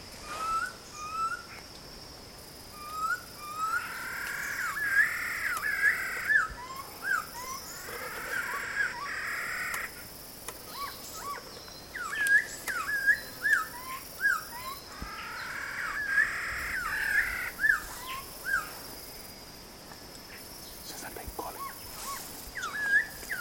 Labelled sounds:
Chestnut-backed Laughingthrush (Pterorhinus nuchalis)
- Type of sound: call, song
- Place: Digboi Oilfields, Assam, India
- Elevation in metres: 180
- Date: 2015-12-31 10:00